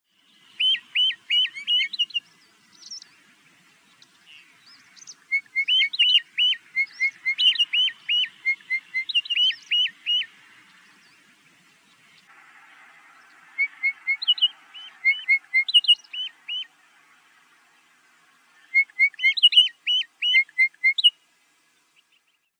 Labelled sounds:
Bokmakierie (Telophorus zeylonus)
- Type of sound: song
- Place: Langebaan Country Estate, Western Cape, South Africa
- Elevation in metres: 10
- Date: 2017-06-27 10:00